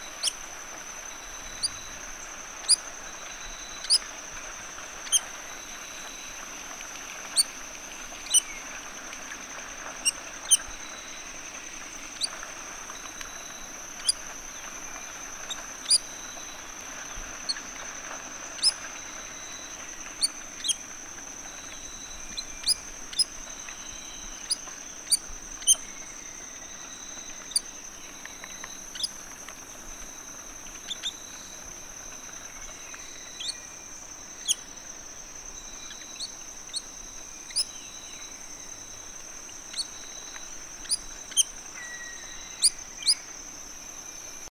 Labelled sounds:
Choco Woodpecker (Veniliornis chocoensis)
- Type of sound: call